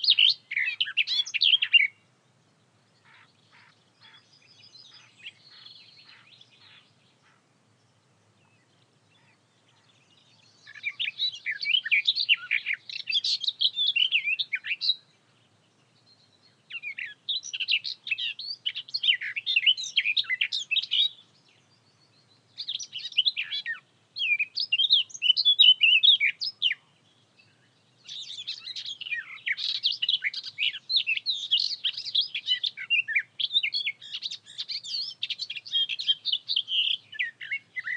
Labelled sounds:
Garden Warbler (Sylvia borin)
- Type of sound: song